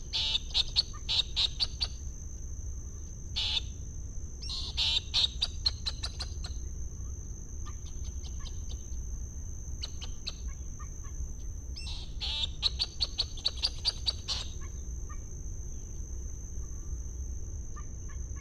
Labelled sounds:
Northern Jacana (Jacana spinosa)
- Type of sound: call